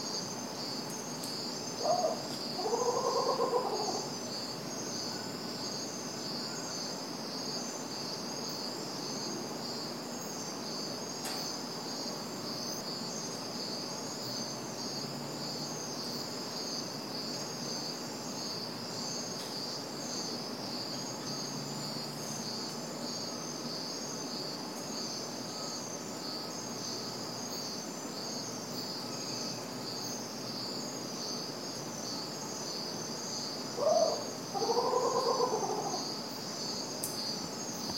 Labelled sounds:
Pacific Screech Owl (Megascops cooperi)
- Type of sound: song
- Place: Villa Serena, Ticuantepe, Managua, Nicaragua
- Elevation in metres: 260
- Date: 2018-05-20 23:30
- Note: Recording not modified. Wooded garden. A bird sings twice